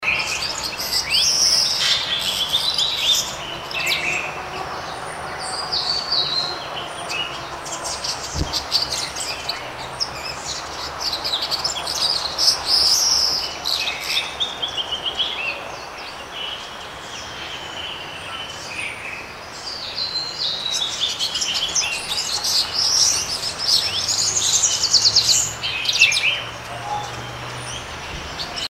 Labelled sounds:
Village Weaver (Ploceus cucullatus)
- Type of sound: call, song
- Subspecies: cucullatus
- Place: Limbe Botanical Garden, Limbe, Cameroon
- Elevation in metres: 0
- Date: 2012-04-07
- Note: Several birds around a colony